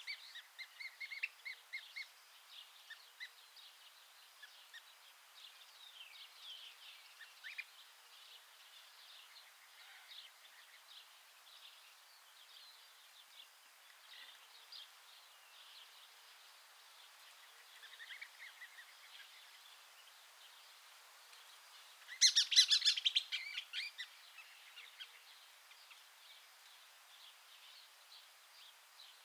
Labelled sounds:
Western Kingbird (Tyrannus verticalis)